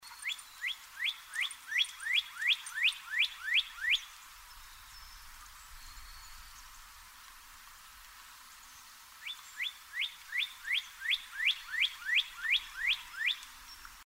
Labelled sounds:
Northern Cardinal (Cardinalis cardinalis)
- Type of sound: song
- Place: Hisle Park, United States
- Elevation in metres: 300
- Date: 2015-02-15